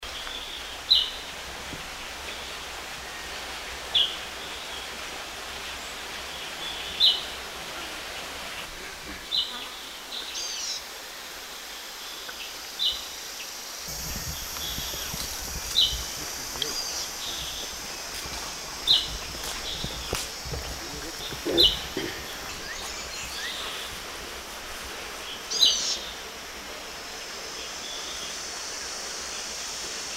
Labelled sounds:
Malagasy Green Sunbird (Cinnyris notatus)
- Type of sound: call
- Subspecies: notatus
- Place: Mantadia National Park, Moramanga, Toamasina, Madagascar
- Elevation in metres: 950
- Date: 2013-12-17 11:30